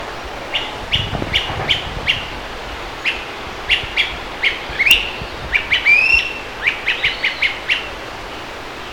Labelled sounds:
Great Crested Flycatcher (Myiarchus crinitus)
- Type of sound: song?
- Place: Michigan, Vestaburg, United States
- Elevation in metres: 260
- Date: 2007-07-07
- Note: Several different phrases, some song, some calls